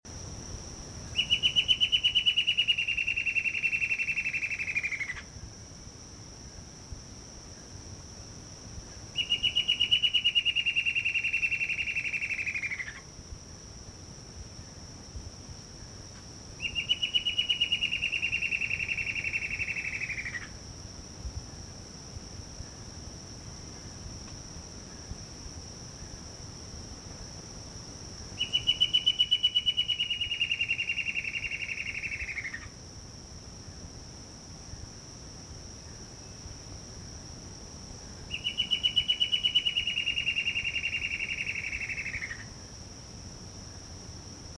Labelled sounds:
White-browed Antbird (Myrmoborus leucophrys)
- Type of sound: song
- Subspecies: erythrophrys
- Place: Cerro El Teteo, Apure, Venezuela
- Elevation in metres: 350
- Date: 1985-12-29